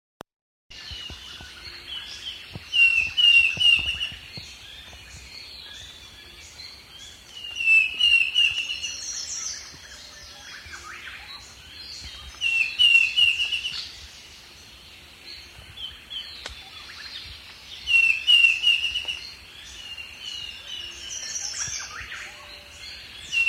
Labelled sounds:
Recurve-billed Bushbird (Clytoctantes alixii)
- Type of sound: song
- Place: RNA Hormiguero de Torcoroma, Ocaña, Norte de Santander, Colombia
- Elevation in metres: 1750
- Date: 2007-05-11